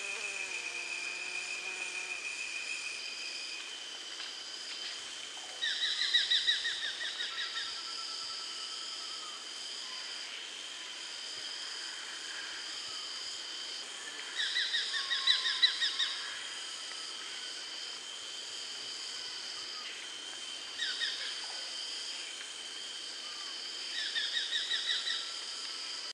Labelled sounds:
Bat Falcon (Falco rufigularis)
- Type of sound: song